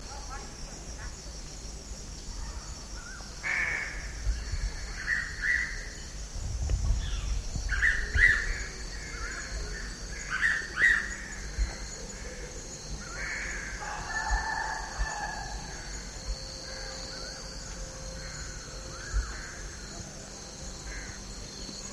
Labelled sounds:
Elegant Pitta (Pitta elegans)
- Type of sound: song
- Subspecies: elegans
- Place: Siau Island, Indonesia
- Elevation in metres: 200
- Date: 1998-08-05
- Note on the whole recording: Seen only in brief flight. Originally thought to be Hooded Pitta, but this and XC69211 are non-breeding Pitta elegans, presumably subspecies elegans from the Lesser Sunda Islands (Timor, Roti). Although the subspecies would most likely to be nominate elegans which is known to be a migrant withing Wallacea, the song is also very similar to maria, which current evidence suggests is resident on Sumba). On the other hand, the call seems to be unique for Elegant Pitta, and more similar to that of Blue-winged Pitta! There are at least 3 birds on this cut. Previously published on AVoCet as AV5497. Certainty: 100%. ID determined by: not specifically indicated; recordist normally sees birds recorded and indicates if any question; distinctive. GPS: Estimate from Google Earth. Brief flight view obtained seemed to be a Hooded Pitta, but not 100% certain (60%)